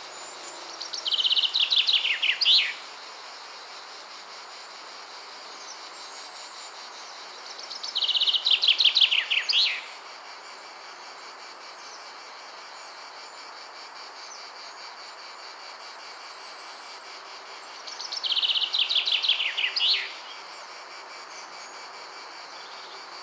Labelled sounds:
Common Chaffinch (Fringilla coelebs)
- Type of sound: song